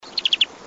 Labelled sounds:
Short-billed Dowitcher (Limnodromus griseus)
- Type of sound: call, flight call
- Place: Kingston Steam Plant, Roane co, Tennessee, United States
- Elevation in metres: 100
- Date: 2008-09-21
- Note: As the bird took flight